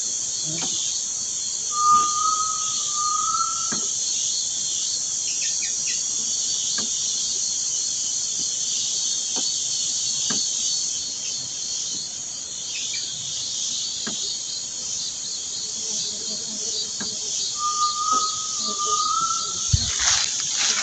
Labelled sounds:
Undulated Tinamou (Crypturellus undulatus)
- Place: Querência do Norte, Paraná, Brazil
- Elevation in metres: 260
- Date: 2021-10-08 15:26
- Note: Endangered species in Paraná, Brazil